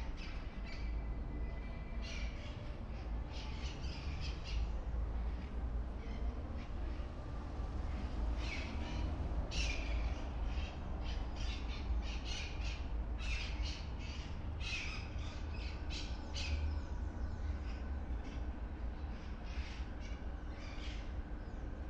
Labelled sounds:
Mitred Parakeet (Psittacara mitratus)
- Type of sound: call